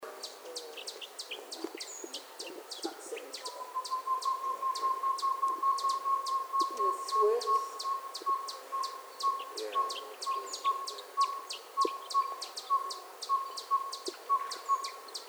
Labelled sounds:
Red Crossbill (Loxia curvirostra)
- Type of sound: call, song
- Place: Rustler Park, Chiricahua Mountains, Cochise County, Arizona, United States
- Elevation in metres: 2600
- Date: 2014-08-22 08:00
- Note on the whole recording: Natural soft song and some calls (drowned out a bit by hummingbird chipping) from a lone, dull male-plumaged bird as it foraged about 12m up in dead, burned pine in montane pine forest. Pygmy-owl imitation and talking in background. Simultaneously recorded by Tom Johnson